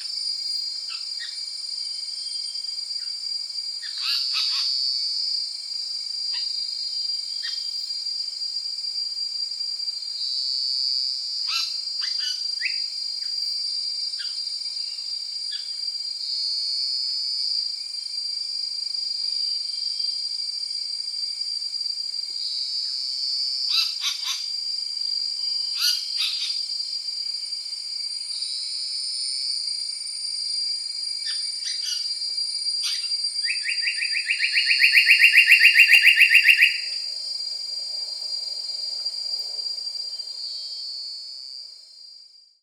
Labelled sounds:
Blyth's Paradise Flycatcher (Terpsiphone affinis)